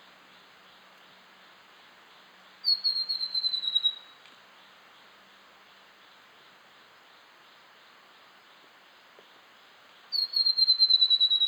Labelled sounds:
Grey-throated Babbler (Stachyris nigriceps)
- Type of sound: song